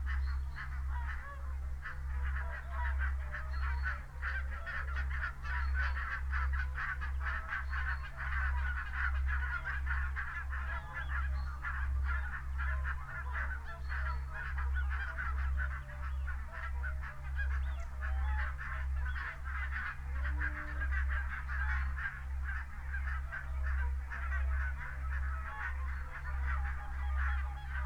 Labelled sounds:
Barnacle Goose (Branta leucopsis)